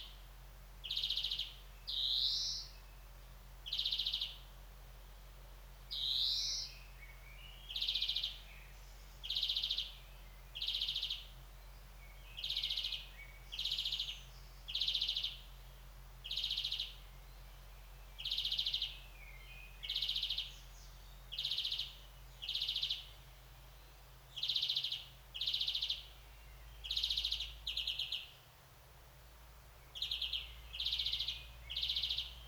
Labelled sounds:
European Greenfinch (Chloris chloris)
- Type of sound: song